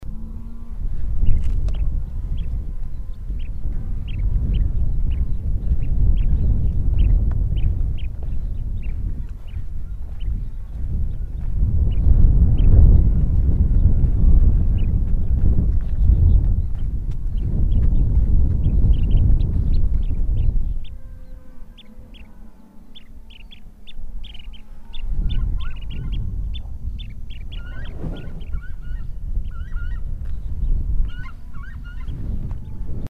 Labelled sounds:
Collared Plover (Charadrius collaris)
- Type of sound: call
- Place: Estancia La Elena, Ruta 62 y arroyo Saladillo, 25 km al W de Cayasta, departamento Garay, Santa Fe, Argentina
- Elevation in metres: 40
- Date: 2012-02-01